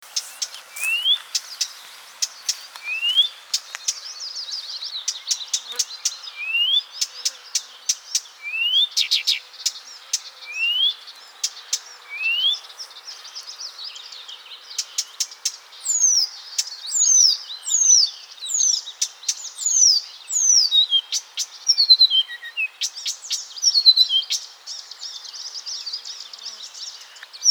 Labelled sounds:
Blyth's Reed Warbler (Acrocephalus dumetorum)
- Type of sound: song
- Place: Jastarnia, pucki, pomorskie, Poland
- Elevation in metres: 0
- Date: 2018-06-02 05:30